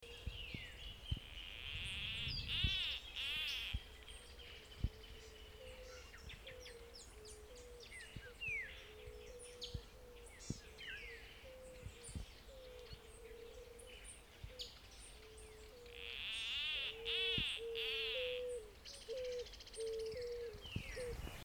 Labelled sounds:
Peruvian Plantcutter (Phytotoma raimondii)
- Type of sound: song
- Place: Peru Bosque de Pómac, north of Chiclayo, Lambayeque, Peru
- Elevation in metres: 100
- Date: 2006-12-04